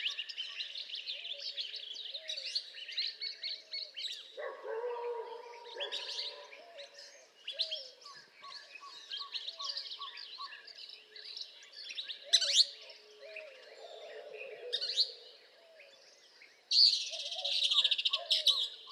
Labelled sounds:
Thick-billed Kingbird (Tyrannus crassirostris)
- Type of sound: call